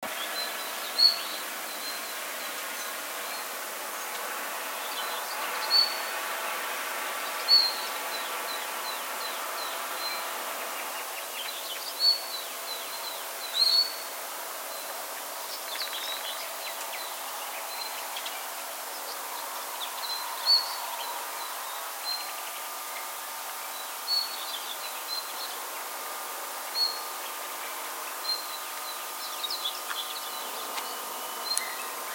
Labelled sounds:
Thrush Nightingale (Luscinia luscinia)
- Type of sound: alarm call
- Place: Zemi Valley, Cappadocia, Turkey
- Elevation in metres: 1100
- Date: 2007-04-27 08:00
- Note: Same male as XC25599 and 25600